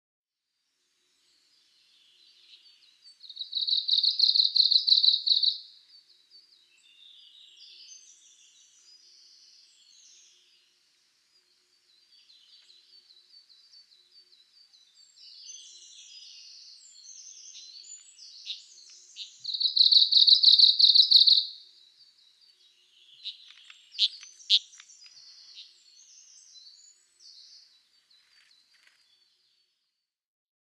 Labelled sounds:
Japanese Leaf Warbler (Phylloscopus xanthodryas)
- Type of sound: call, song
- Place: Mount Fuji east side, Japan
- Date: 2015-05-20 7:30